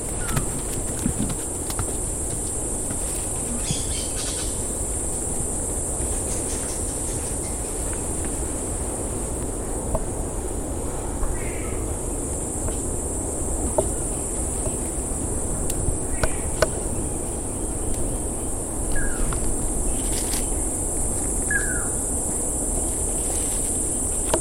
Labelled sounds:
Lance-tailed Manakin (Chiroxiphia lanceolata)
- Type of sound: song
- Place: Between el Cabo San Juan and Arrecifes, Tayrona National Park, Santa Marta, Magdalena, Colombia
- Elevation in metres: 100
- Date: 2017-01-06 15:00
- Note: A lek composed by three juveniles and a adult male, female was not seen. It was registered on forest interior of tropical lowland rain forest at understory. Recording distances between individual varied but were in the range of 5 and 10 meters. Cut was amplified ( 4db)